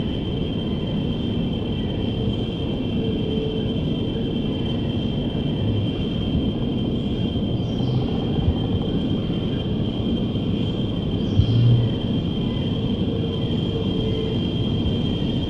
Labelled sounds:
Great Curassow (Crax rubra)
- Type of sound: song
- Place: La Jungla, Los Tuxtlas, Vera Cruz, Mexico
- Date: 2003-04-06 09:30
- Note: ID certainty 95%. (Archiv. tape 161 side B track 3 seq. A)